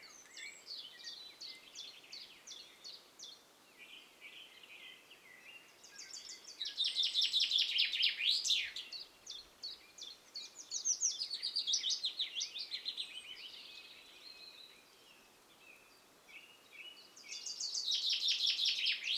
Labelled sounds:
Common Chaffinch (Fringilla coelebs)
- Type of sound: song